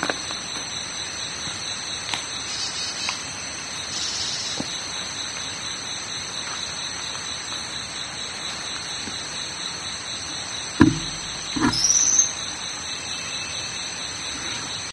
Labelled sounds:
White-bellied Erpornis (Erpornis zantholeuca)
- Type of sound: call